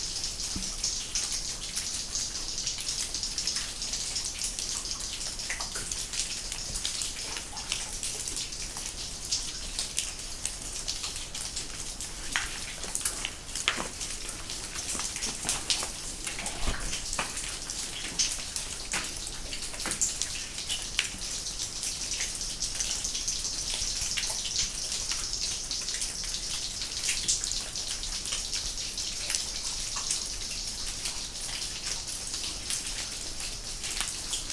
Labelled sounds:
White-rumped Swiftlet (Aerodramus spodiopygius)
- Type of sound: echolocation clicks